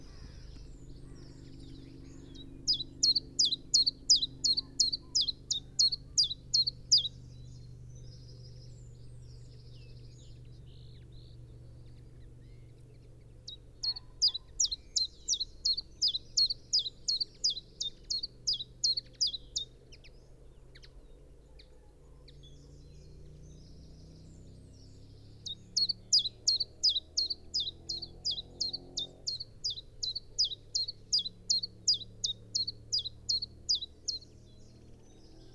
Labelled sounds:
Common Chiffchaff (Phylloscopus collybita)
- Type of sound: song
- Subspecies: collybita
- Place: Ryedale District, (near West Lutton), North Yorkshire, England, United Kingdom
- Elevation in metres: 100
- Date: 2019-04-14 07:10